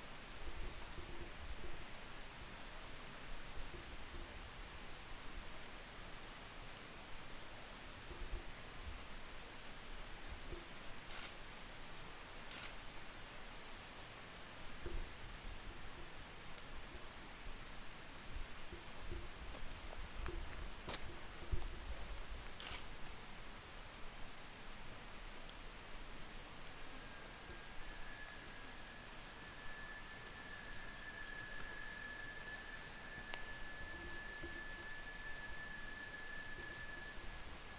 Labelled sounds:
Pale-bellied Hermit (Phaethornis anthophilus)
- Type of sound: call